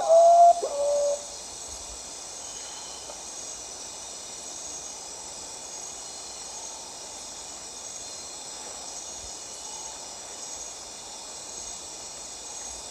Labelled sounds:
Common Potoo (Nyctibius griseus)
- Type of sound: song